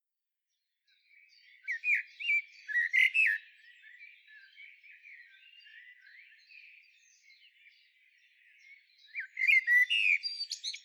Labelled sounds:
Common Blackbird (Turdus merula)
- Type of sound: song
- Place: Essen-Werden, Ruhrgebiet, Nordrhein-Westfalen, Germany
- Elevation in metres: 90
- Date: 2016-07-03 04:54